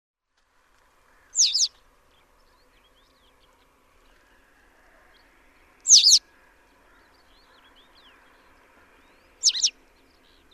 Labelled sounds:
White Wagtail (Motacilla alba)
- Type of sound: call
- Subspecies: personata
- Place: Issyk Kul, Kyrgyzstan
- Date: 2023-05-23 09:00